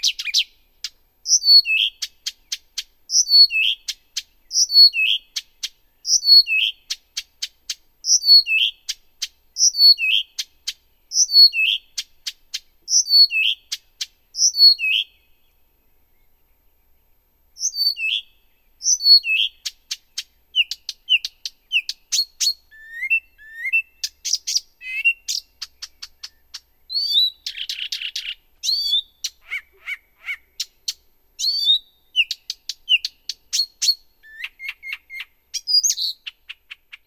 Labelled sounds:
Blyth's Reed Warbler (Acrocephalus dumetorum)
- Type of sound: song